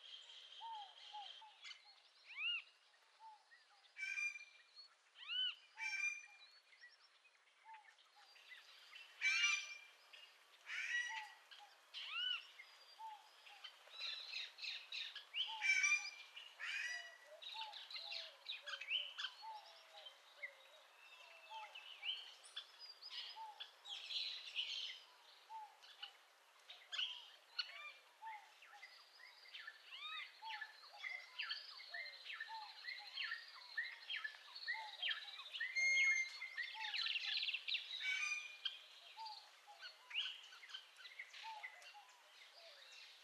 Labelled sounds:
Mexican Cacique (Cassiculus melanicterus)